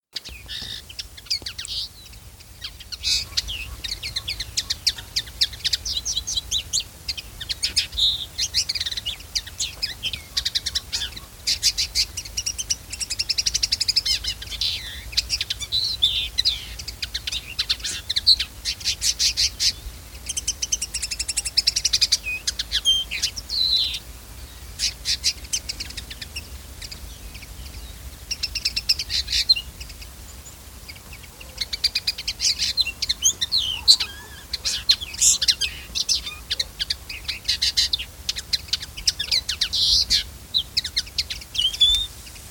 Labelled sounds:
Common Linnet (Linaria cannabina)
- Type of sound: song
- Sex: male
- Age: adult
- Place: Ronda (Llanos de Aguaya), Málaga, Andalucía, Spain
- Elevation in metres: 750
- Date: 2019-12-23 17:30